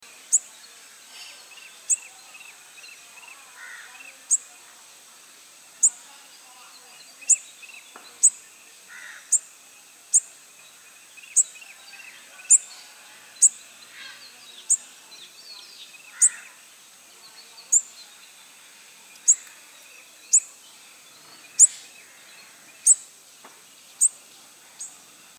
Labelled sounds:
Pemba Sunbird (Cinnyris pembae)
- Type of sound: song
- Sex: male
- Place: Wete, North Pemba Region, Tanzania
- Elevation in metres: 10
- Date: 2017-10-21 06:20